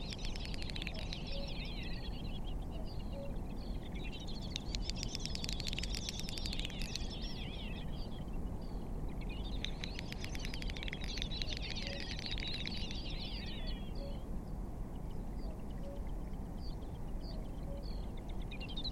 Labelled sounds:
Great Snipe (Gallinago media)